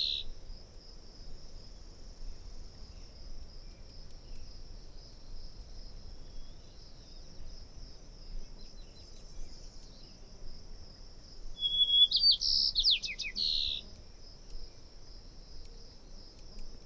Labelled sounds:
White-crowned Sparrow (Zonotrichia leucophrys)
- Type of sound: song